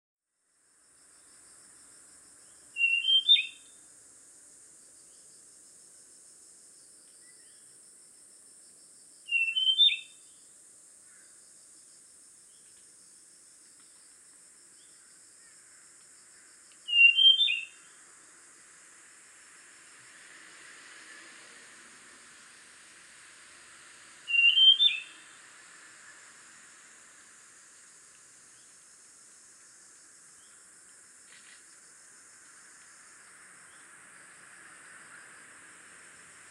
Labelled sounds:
Ryukyu Flycatcher (Ficedula owstoni)
- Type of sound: song
- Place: Ishigaki-jima, central region, Japan
- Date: 2015-05-26 12:30